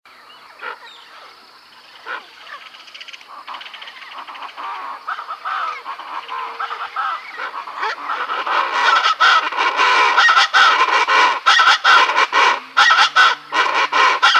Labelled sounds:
Chaco Chachalaca (Ortalis canicollis)
- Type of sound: chorus,call
- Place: Rio Pixaim, Poconé, Mato Grosso, Brazil
- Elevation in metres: 120
- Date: 2004-07-10 06:10
- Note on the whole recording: DCB 476-13